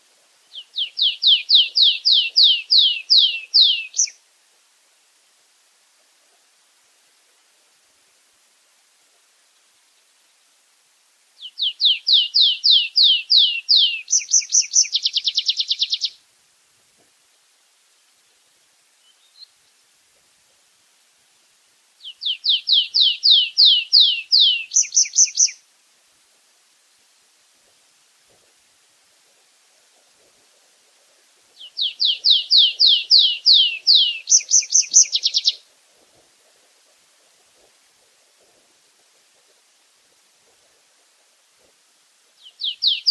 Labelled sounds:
Tree Pipit (Anthus trivialis)
- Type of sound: song